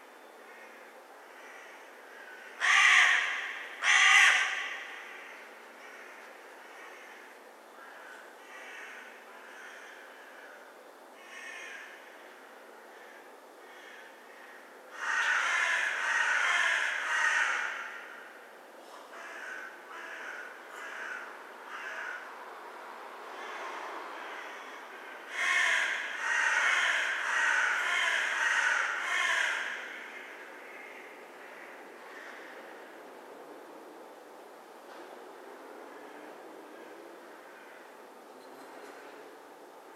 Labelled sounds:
Hooded Crow (Corvus cornix)